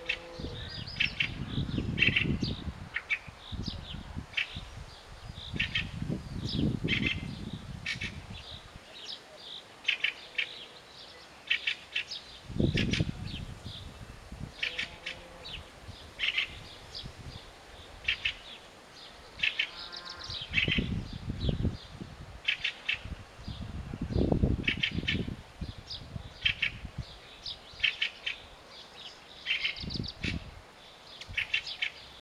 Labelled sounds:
Fieldfare (Turdus pilaris)
- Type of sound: song